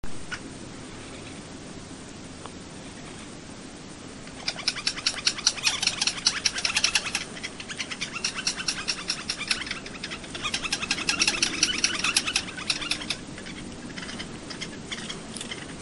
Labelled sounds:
White-backed Woodpecker (Dendrocopos leucotos)
- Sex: male
- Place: Cherepovets, gorod Cherepovets, Vologodskaya oblast', Russian Federation
- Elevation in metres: 110
- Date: 2007-02-04 12:00